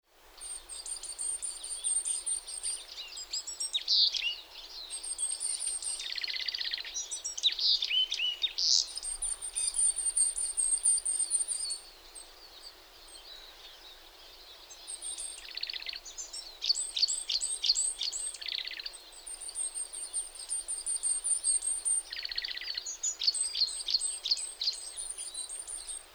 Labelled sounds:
Willow Tit (Poecile montanus)
- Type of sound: call, song, subsong?
- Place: Gmina Lipowiec Kościelny, mławski, mazowieckie, Poland
- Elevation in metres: 160
- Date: 2017-02-14 10:00